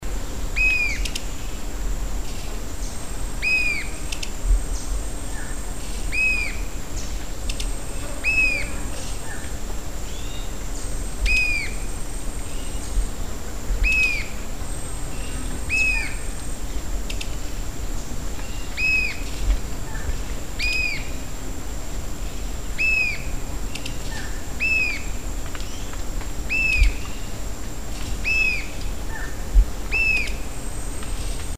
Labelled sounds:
Bronzy Jacamar (Galbula leucogastra)
- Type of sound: call
- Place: Los Indios, Pando, Bolivia
- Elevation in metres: 250
- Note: Series of calls from perched bird